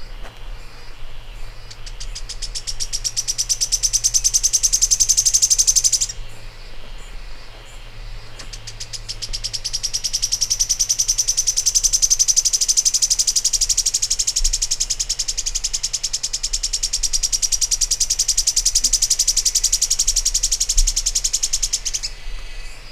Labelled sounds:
Sharp-tailed Streamcreeper (Lochmias nematura)